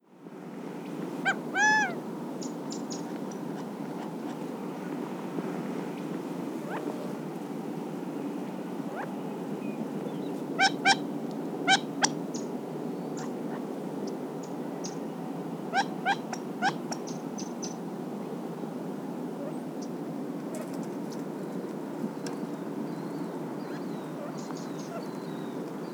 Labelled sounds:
Gambel's Quail (Callipepla gambelii)
- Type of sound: call
- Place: Sonny Bono Salton Sea National Wildlife Refuge, near Calipatria, Imperial County, California, United States
- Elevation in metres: -70
- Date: 2017-02-15 13:53